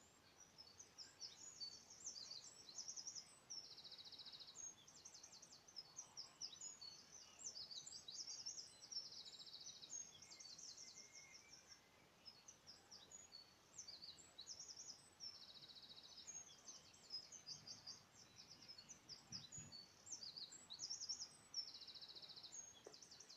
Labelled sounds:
Eurasian Wren (Troglodytes troglodytes)
- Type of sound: Song